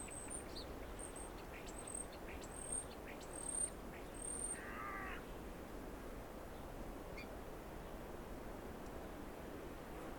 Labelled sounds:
Common Starling (Sturnus vulgaris)